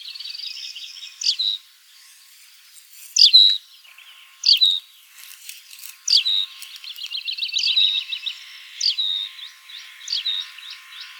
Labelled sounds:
Tawny Pipit (Anthus campestris)
- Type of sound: flight call, song
- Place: Mourèze, Hérault, Occitanie, France
- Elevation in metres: 280
- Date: 2017-05-08 09:00